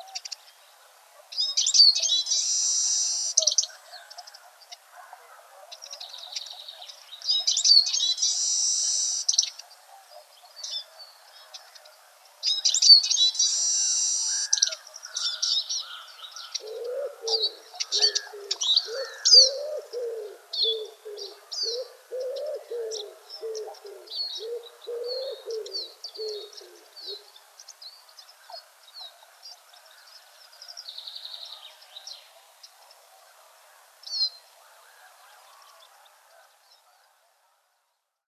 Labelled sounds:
Eurasian Siskin (Spinus spinus)